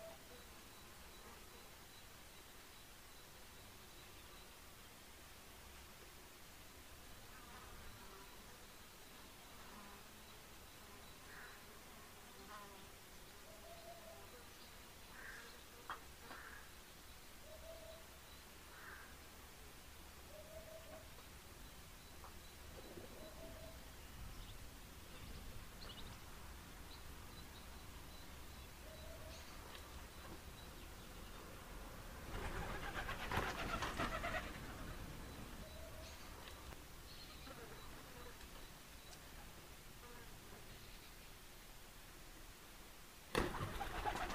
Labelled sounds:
Lesser Kestrel (Falco naumanni)